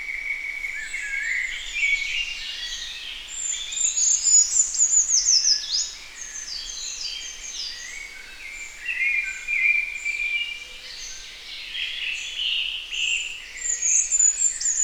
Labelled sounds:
Eurasian Treecreeper (Certhia familiaris)
- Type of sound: song
- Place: Wormley Wood, Herts, United Kingdom
- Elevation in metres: 110
- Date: 2023-05-30 05:28